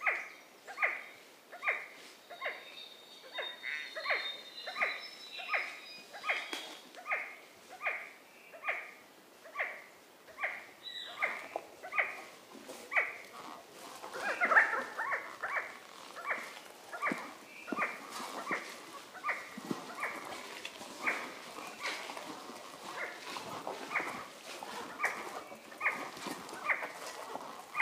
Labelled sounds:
Resplendent Quetzal (Pharomachrus mocinno)
- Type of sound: call